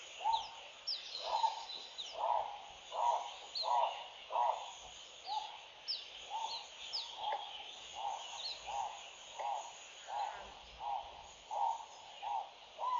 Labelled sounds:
Schalow's Turaco (Tauraco schalowi)
- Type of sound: call